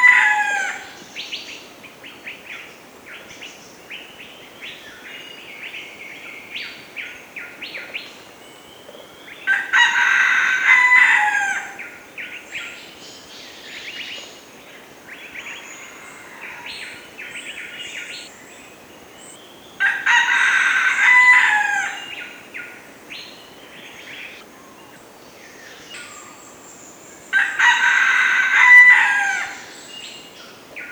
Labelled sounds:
Red Junglefowl (Gallus gallus)
- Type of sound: song